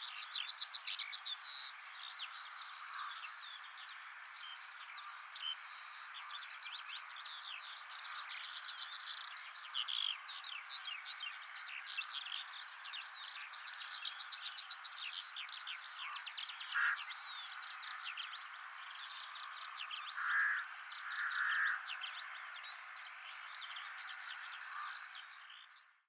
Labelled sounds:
Yellowhammer (Emberiza citrinella)
- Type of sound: song